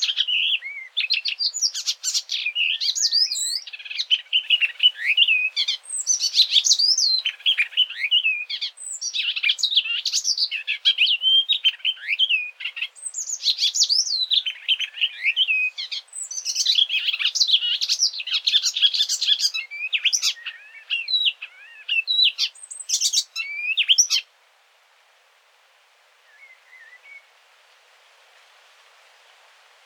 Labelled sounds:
Icterine Warbler (Hippolais icterina)
- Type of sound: song